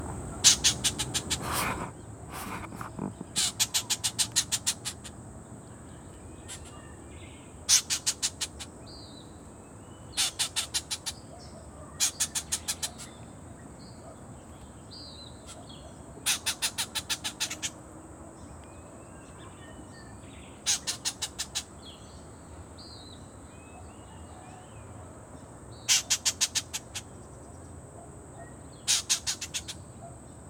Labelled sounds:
Spotted Wren (Campylorhynchus gularis)
- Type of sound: call
- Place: Parque Estatal Cerro Punhuato, Mexico
- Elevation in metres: 2200
- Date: 2012-07-02 11:30